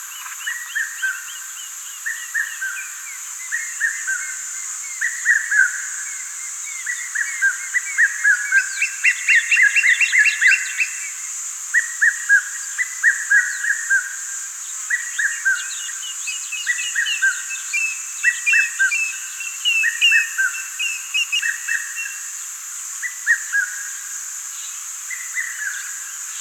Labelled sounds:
Red-chested Cuckoo (Cuculus solitarius)
- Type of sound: call
- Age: adult
- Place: City of Matlosana, Southern DC, North West, South Africa
- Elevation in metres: 1400
- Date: 2020-01-16 09:00
- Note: Two birds calling from trees